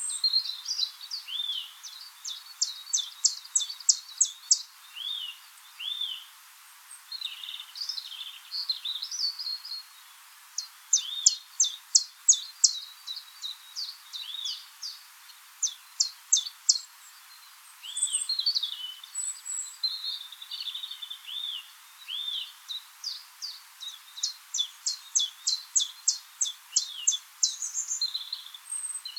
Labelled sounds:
Common Chiffchaff (Phylloscopus collybita)